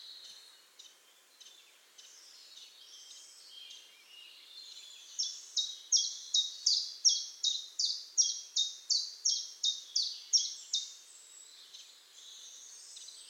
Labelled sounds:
Common Chiffchaff (Phylloscopus collybita)
- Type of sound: song